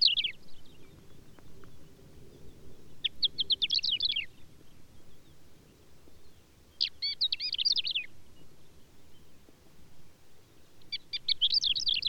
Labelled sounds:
Greater Short-toed Lark (Calandrella brachydactyla)
- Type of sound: song